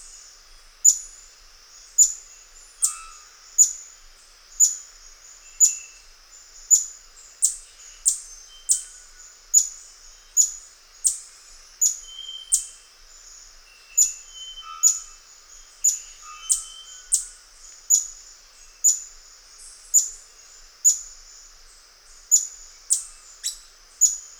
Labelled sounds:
Violet Sabrewing (Campylopterus hemileucurus)
- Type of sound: song